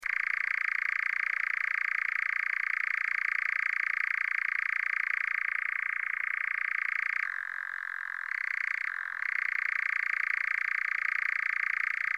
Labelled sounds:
European Nightjar (Caprimulgus europaeus)
- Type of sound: song
- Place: Nycklamon, Brevik, Västergötland, Sweden
- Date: 2006-06-14